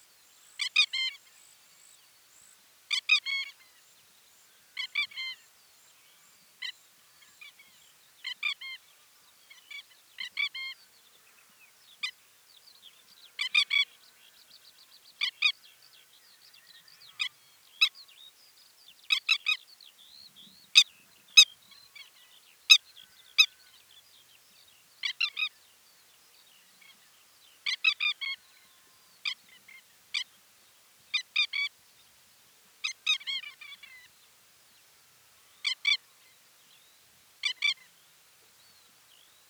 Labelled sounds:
Banded Lapwing (Vanellus tricolor)
- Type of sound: call